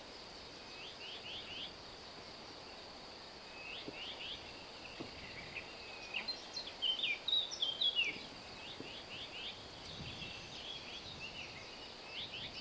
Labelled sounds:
Common Whitethroat (Curruca communis)